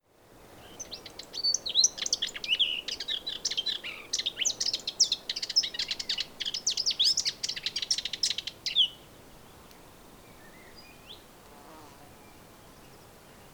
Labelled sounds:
Subalpine Warbler (Sylvia cantillans)
- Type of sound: song
- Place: Milhars, Tarn, Occitanie, France
- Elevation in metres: 300
- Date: 2017-04-16 18:10
- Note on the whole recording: Same bird as XC385640, XC385696, XC385697 and XC385718